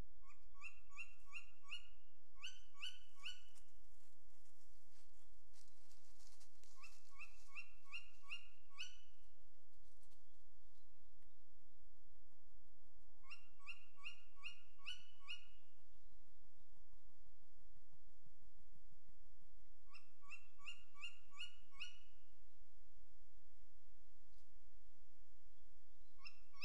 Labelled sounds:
Tawny Owl (Strix aluco)
- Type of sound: call